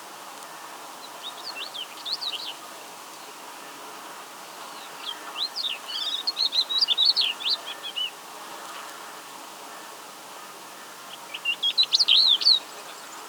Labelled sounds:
Thekla's Lark (Galerida theklae)
- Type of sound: song
- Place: Port-Vendres, Pyrénées-Orientales, Occitanie, France
- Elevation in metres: 50
- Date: 2018-05-20 06:30